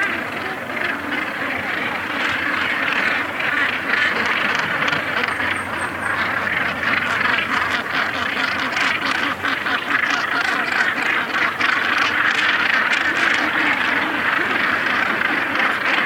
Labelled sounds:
Northern Gannet (Morus bassanus)
- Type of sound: call